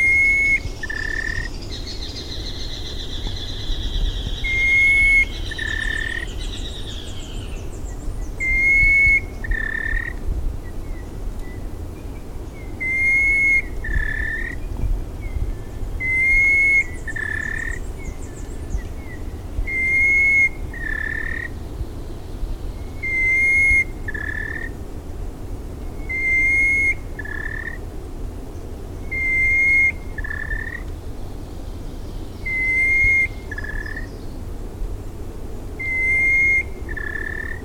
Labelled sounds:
Muisca Antpitta (Grallaria rufula)